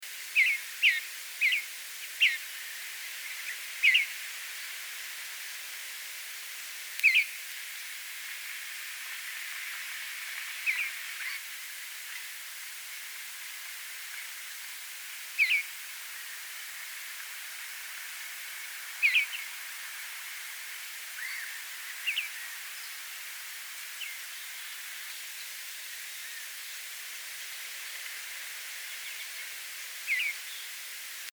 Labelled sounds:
Mountain Bluebird (Sialia currucoides)
- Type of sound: call
- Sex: male
- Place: Mt Pinos, Ventura County, California, United States
- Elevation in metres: 2700
- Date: 2015-05-05 04:56
- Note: Identified as probably Type 2 based on location and comparison with other recordings. Very similar to e.g. XC254482